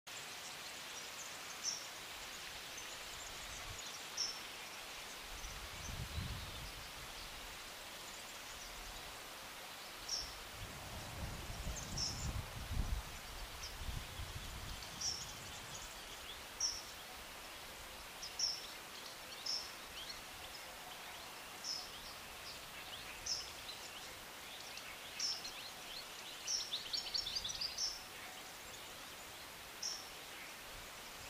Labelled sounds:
Grey Wagtail (Motacilla cinerea)
- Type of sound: call
- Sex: male
- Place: cerca del real de la jara, sevilla, andalucía, Spain
- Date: 2015-06-17
- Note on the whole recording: Este macho reclama en un roquedo cerca de una tubería donde mana un chorro de agua, posiblemente sea el desvío del curso de algún arroyo. Este ejemplar seguramente tenga el nido allí. El hábitat consiste en bosque de tipo mediterráneo en zona escarpada con gran cobertura de matorral y sobre todo herbáceas. En la zona hay algunos arroyos densamente rodeados de vegetación riparia